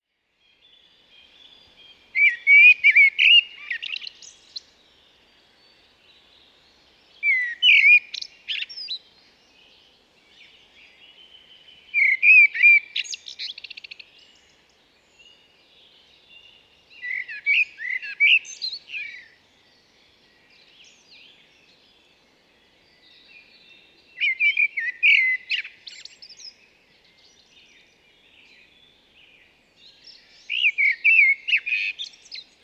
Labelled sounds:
Common Blackbird (Turdus merula)
- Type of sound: song
- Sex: male
- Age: adult
- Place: Lövberget, Falun, Falun Municipality, Dalarnas län, Sweden
- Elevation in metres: 160
- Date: 2020-04-20 08:00